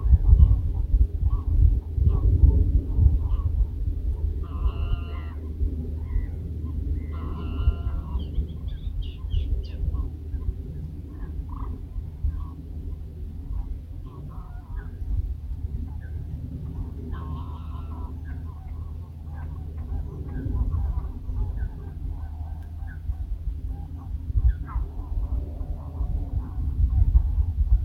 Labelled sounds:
Moustached Warbler (Acrocephalus melanopogon)
- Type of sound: song